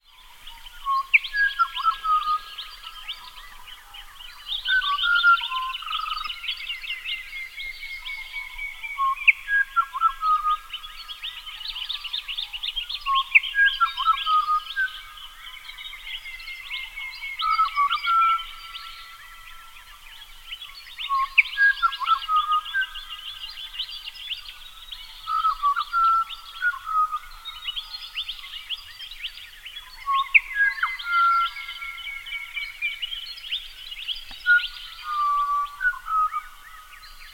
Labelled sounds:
Pied Butcherbird (Cracticus nigrogularis)
- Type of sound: call, song
- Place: Cunnamulla, Paroo Shire, Queensland, Australia
- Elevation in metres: 200
- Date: 2016-09-04 05:30
- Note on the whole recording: Dawn chorus calls